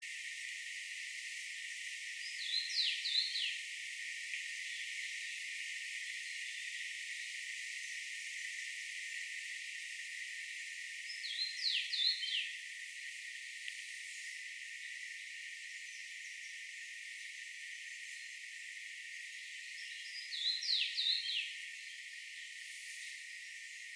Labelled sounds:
Common Rosefinch (Carpodacus erythrinus)
- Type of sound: song
- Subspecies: erythrinus
- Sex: male
- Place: Cheboksary, gorod Cheboksary, Республика Чувашская - Чувашия, Russian Federation
- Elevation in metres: 190
- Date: 2014-06-26 14:30